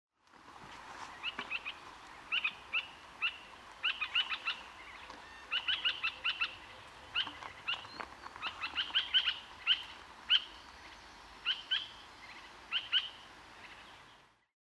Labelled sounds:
Common Bulbul (Pycnonotus barbatus)
- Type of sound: call
- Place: Melka Ghebdu, Ethiopia
- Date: 2015-12-04 8:30